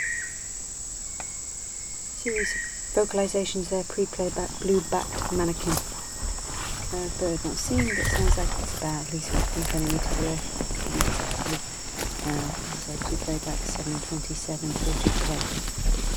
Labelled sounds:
Blue-backed Manakin (Chiroxiphia pareola)
- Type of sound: call